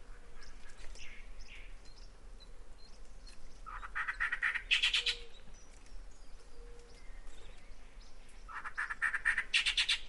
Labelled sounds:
Long-tailed Mockingbird (Mimus longicaudatus)
- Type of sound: song